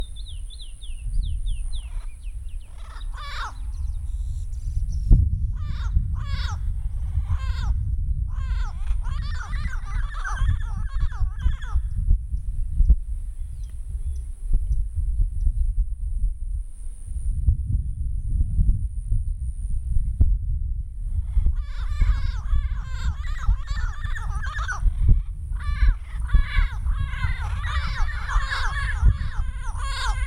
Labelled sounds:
Yellow-naped Amazon (Amazona auropalliata)
- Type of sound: masl approx song
- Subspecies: auropalliata
- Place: Cano Negro area, Costa Rica
- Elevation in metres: 30
- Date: 2022-04-16 16:00